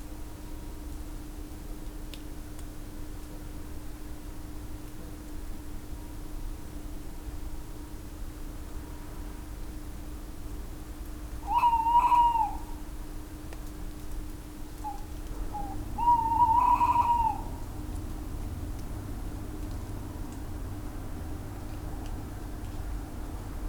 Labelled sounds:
Tawny Owl (Strix aluco)
- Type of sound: call